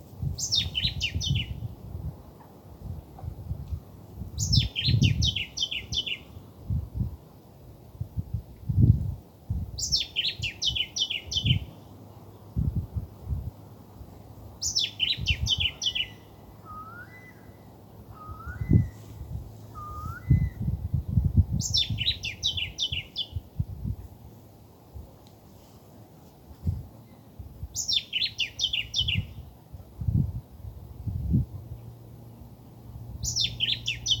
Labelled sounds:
Lemon-bellied Flyrobin (Microeca flavigaster)
- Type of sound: song
- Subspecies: flavigaster
- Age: adult
- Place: Nightcliff, Darwin Municipality, Northern Territory, Australia
- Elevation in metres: 10
- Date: 2021-10-24 15:40
- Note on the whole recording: presumed male, singing from top of mangrove tree on seaward side of mangroves